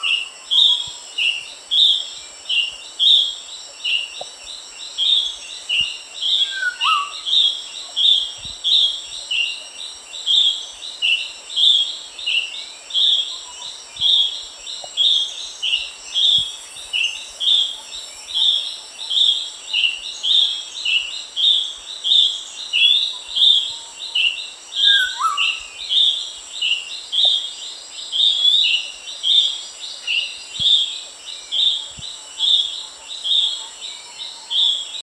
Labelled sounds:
Yellow-bellied Bulbul (Alophoixus phaeocephalus)
- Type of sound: song